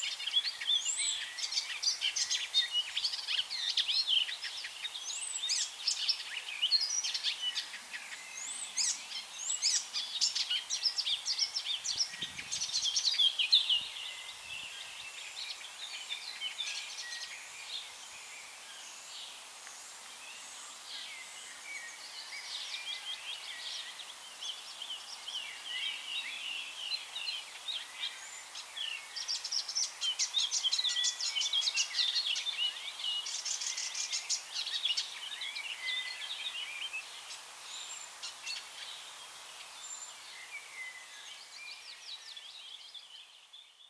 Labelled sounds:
Icterine Warbler (Hippolais icterina)
- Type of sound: song